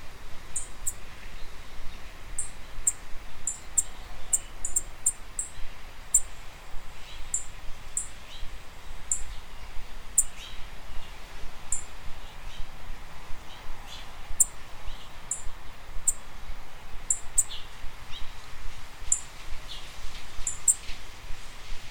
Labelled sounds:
Chipping Sparrow (Spizella passerina)
- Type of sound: call